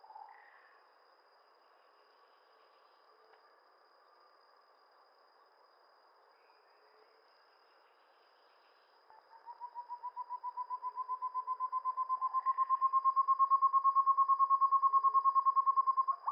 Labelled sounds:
Short-tailed Antthrush (Chamaeza campanisona)
- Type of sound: song